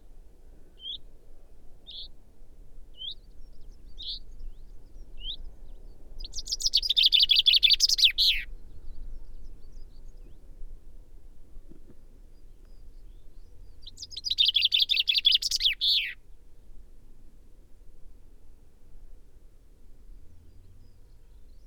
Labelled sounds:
Common Chaffinch (Fringilla coelebs)